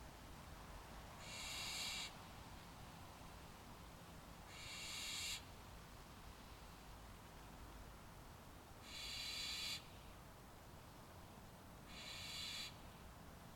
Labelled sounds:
Western Barn Owl (Tyto alba)